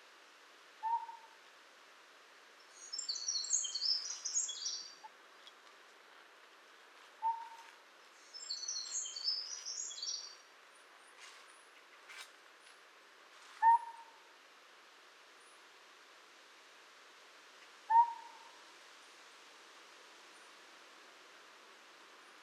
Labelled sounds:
Rufous-browed Wren (Troglodytes rufociliatus)
- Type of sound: song